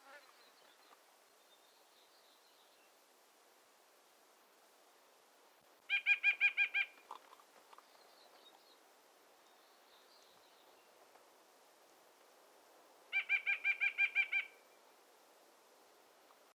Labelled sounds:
White-breasted Nuthatch (Sitta carolinensis)
- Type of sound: call